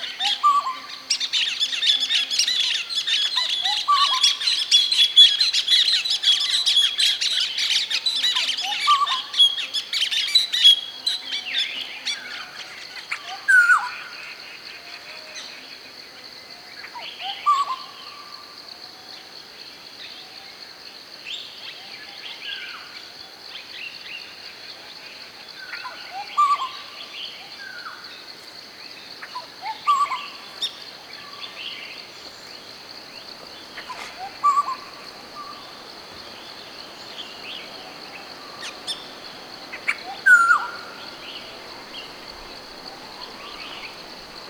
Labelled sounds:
Black-hooded Oriole (Oriolus xanthornus)
- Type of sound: song